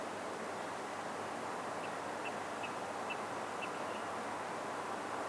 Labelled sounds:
Water Rail (Rallus aquaticus)
- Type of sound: flight call, nocturnal flight call
- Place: Montpellier, Hérault, Occitanie, France
- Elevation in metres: 30
- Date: 2020-04-01 22:54